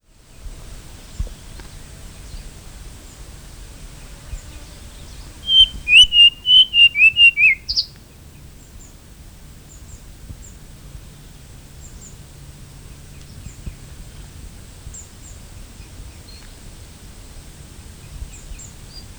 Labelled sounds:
Pale Blue Flycatcher (Cyornis unicolor)
- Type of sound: song
- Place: Doi Ang Khang, Chiang Mai, Thailand
- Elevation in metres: 1600
- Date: 1991-03-25